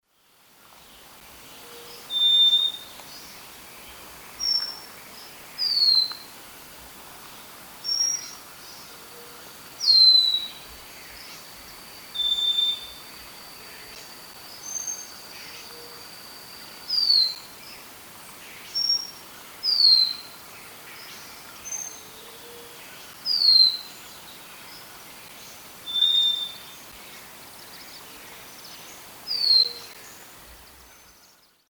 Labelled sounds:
Plumbeous-backed Thrush (Turdus reevei)
- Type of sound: call
- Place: Loja: Macará-Zapotillo road, Ecuador
- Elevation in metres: 425